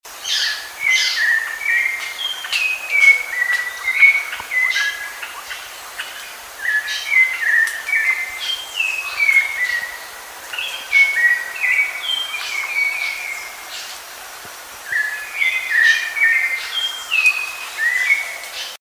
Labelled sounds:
Cocoa Thrush (Turdus fumigatus)
- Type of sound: song
- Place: Junglaven Lodge, Amazonas, Venezuela
- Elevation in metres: 120
- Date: 2009-03-10